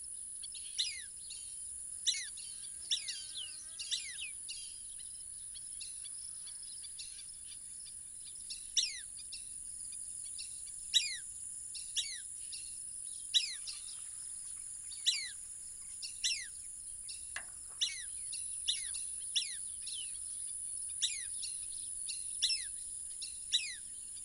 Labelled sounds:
Black-bellied Whistling Duck (Dendrocygna autumnalis)
- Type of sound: alarm call